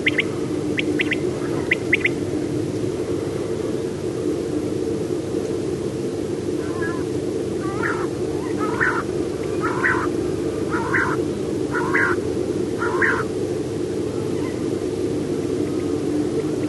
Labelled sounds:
Common Quail (Coturnix coturnix)